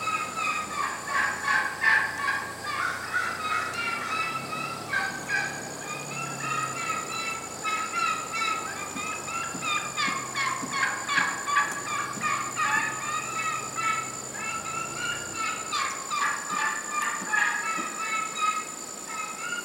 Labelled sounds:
Wild Turkey (Meleagris gallopavo)
- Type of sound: alarm call